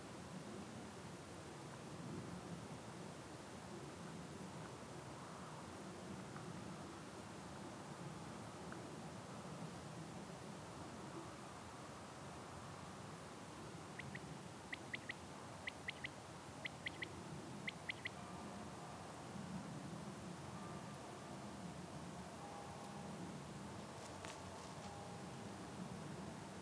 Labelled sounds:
Common Quail (Coturnix coturnix)
- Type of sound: song